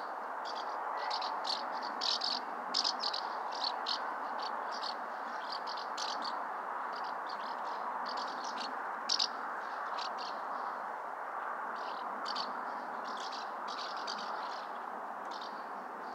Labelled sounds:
Common House Martin (Delichon urbicum)
- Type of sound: flight call